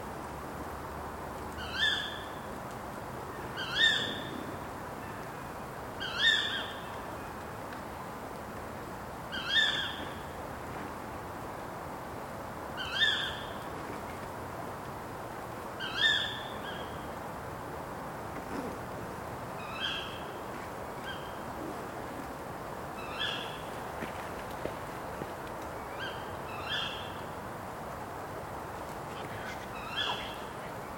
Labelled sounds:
Tawny Owl (Strix aluco)
- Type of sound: call
- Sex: female
- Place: Zakrzówek, Kraków, małopolskie, Poland
- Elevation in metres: 15
- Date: 2015-05-15 21:00
- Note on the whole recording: noises cut away